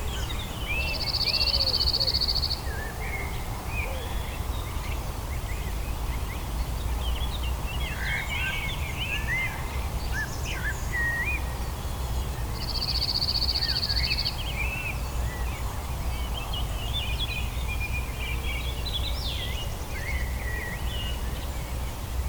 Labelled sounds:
Cirl Bunting (Emberiza cirlus)
- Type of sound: song